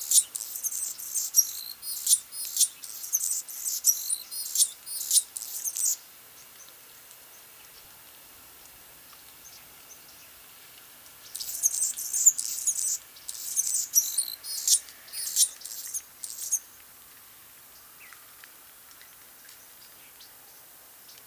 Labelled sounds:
Anna's Hummingbird (Calypte anna)
- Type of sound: song